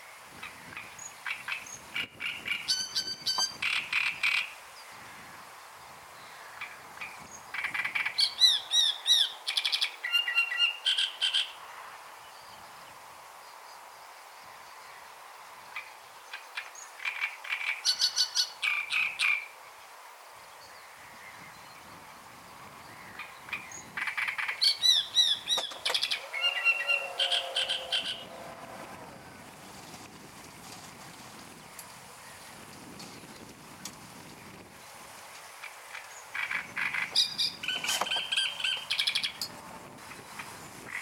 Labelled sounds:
Great Reed Warbler (Acrocephalus arundinaceus)
- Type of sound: song
- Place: Dourges, Pas-de-Calais, Hauts-de-France, France
- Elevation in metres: 30
- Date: 2018-05-19 09:30